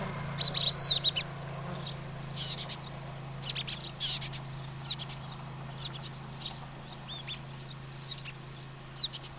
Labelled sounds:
Ground Tit (Pseudopodoces humilis)
- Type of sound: call
- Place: Koko Nur, QingHai Lake, Qinghai province, China
- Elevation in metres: 3200
- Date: 2014-07-02 09:00